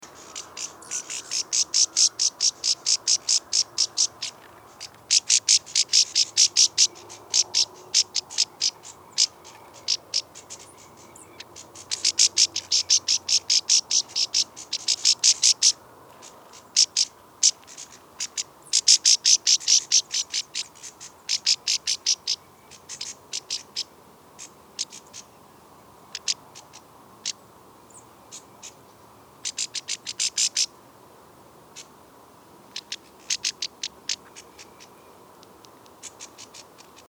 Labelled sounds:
Brown Thornbill (Acanthiza pusilla)
- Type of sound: call
- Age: adult
- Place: Devonport, Devonport City Council, Tasmania, Australia
- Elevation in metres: 30
- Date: 2020-06-04 10:00